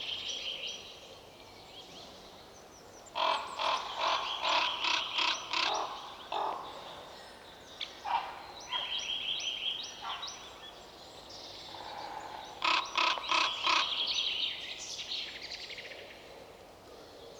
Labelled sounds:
Northern Raven (Corvus corax)